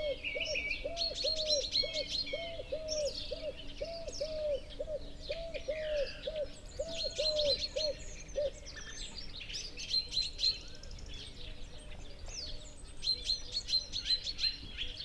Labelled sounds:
Common Chaffinch (Fringilla coelebs)
- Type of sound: call